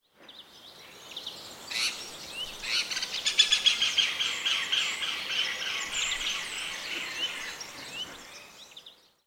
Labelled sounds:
Great Spotted Cuckoo (Clamator glandarius)
- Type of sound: call
- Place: France etang de Vendres, VENDRES, France
- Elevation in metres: 4
- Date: 2010-04-18 09:00